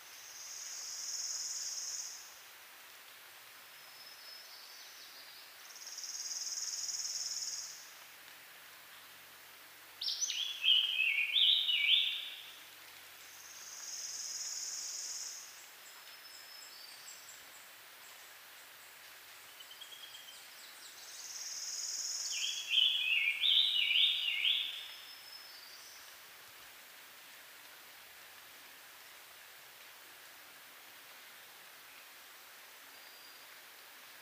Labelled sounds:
Scarlet Tanager (Piranga olivacea)